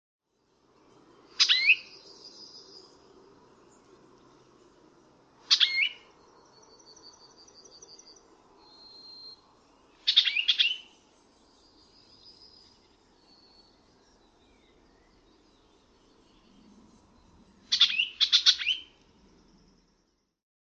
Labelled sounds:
Icterine Warbler (Hippolais icterina)
- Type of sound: call
- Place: Vegeholm, Skåne County, Sweden
- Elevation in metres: 10
- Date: 2013-07-06 10:00
- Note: Bird moving around in low scrub, calling